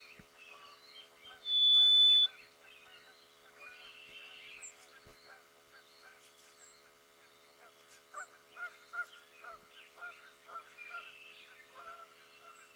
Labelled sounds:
Harris's Sparrow (Zonotrichia querula)
- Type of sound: song
- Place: Foam Lake No. 276 (near Leslie), Division No. 10, Saskatchewan, Canada
- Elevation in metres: 550
- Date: 2014-05-15 14:31
- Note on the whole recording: Modifications: Faulty connection therefore applied noise removal and HPF1000